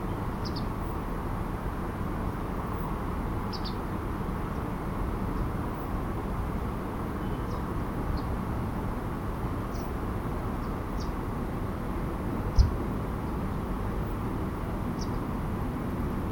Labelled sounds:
White Wagtail (Motacilla alba)
- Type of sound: flight call, nocturnal flight call
- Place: Châlons-en-Champagne, Marne, Grand Est, France
- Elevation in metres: 90
- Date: 2018-09-27 21:00